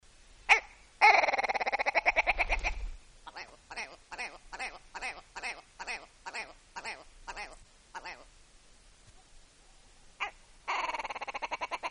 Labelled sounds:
Willow Ptarmigan (Lagopus lagopus)
- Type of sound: call, wingbeats
- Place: Black Mountain, Wrangell - St. Elias National Park, Alaska, United States
- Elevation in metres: 962
- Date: 2015-03-29 09:37
- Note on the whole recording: A White Spruce stand at the edge of a large open sub-alpine meadow. Site was located near several creeks that drain to the Copper River and Copper Lake, below. Snow likely persisted in the area through mid-May. Amplified +3 dBu